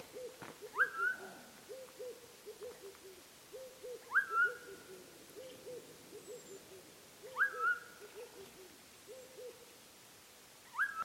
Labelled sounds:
Southern Boubou (Laniarius ferrugineus)
- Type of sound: call
- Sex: female
- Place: Amahlathi Local Municipality, Amatole, Eastern Cape, South Africa
- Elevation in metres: 900
- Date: 2015-05-31 17:00
- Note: A typical call given from dense bush